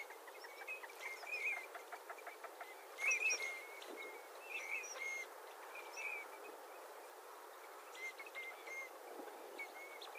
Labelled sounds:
Eurasian Teal (Anas crecca)